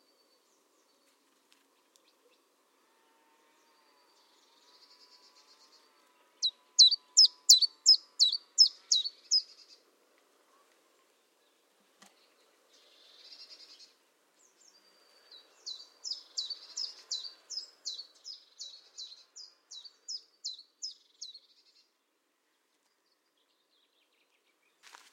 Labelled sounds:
Common Chiffchaff (Phylloscopus collybita)
- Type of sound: song